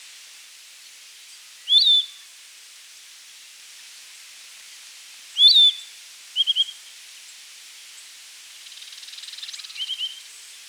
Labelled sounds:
Piratic Flycatcher (Legatus leucophaius)
- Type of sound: call, song
- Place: Rio Araguaia, Parque Estadual do Cantão, Pium, Tocantins, Brazil
- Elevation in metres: 170
- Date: 1999-09-25 8:00
- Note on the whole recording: DCB 285-8